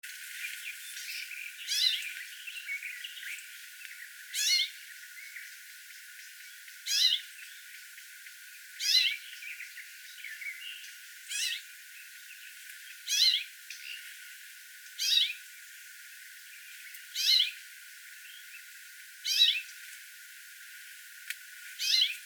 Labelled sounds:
Common Rosefinch (Carpodacus erythrinus)
- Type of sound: alarm call
- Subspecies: erythrinus
- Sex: female
- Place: Cheboksary, gorod Cheboksary, Республика Чувашская - Чувашия, Russian Federation
- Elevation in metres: 190
- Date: 2014-07-02 10:30